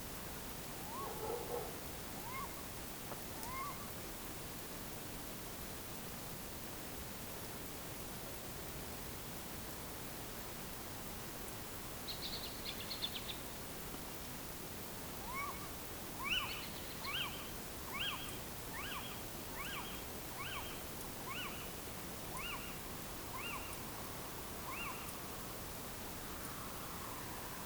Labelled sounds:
Little Owl (Athene noctua)